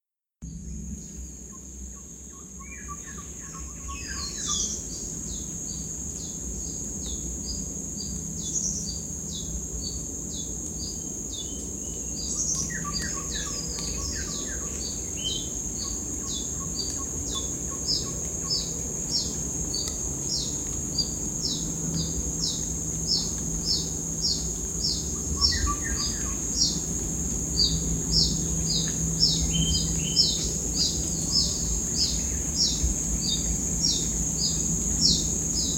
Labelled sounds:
Bold-striped Tit-Babbler (Mixornis bornensis)
- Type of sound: call, song
- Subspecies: bornensis
- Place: Sibu Lake Garden, Bahagian Sibu, Sarawak, Malaysia
- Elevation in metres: 20
- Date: 2018-12-12 07:04
- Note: Bird (most likely birds) were calling incessantly. They are also of the same group in XC445755